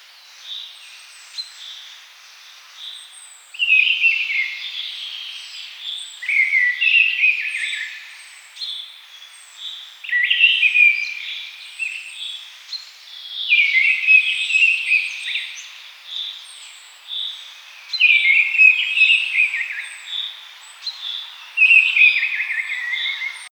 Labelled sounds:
Mistle Thrush (Turdus viscivorus)
- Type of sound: song